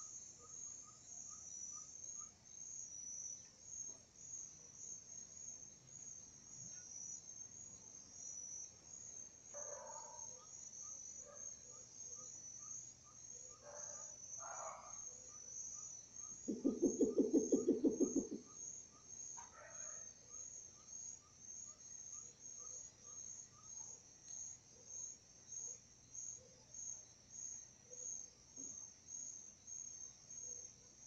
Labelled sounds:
Spectacled Owl (Pulsatrix perspicillata)
- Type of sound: call